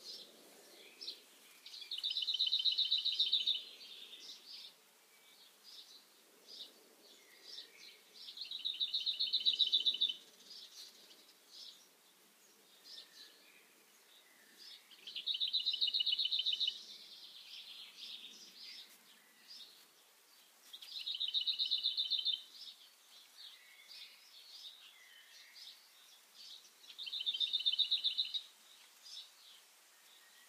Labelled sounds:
Lesser Whitethroat (Curruca curruca)
- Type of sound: song